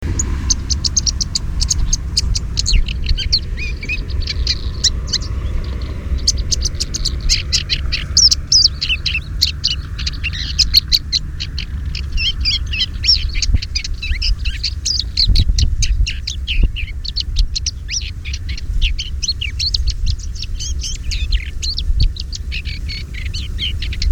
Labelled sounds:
Manchurian Reed Warbler (Acrocephalus tangorum)
- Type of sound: song
- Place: Beidaihe, Hebei, China
- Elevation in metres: 10